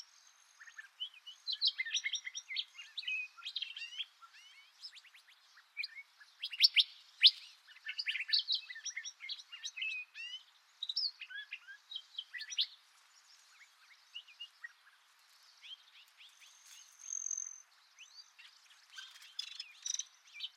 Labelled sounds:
Curve-billed Thrasher (Toxostoma curvirostre)
- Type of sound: call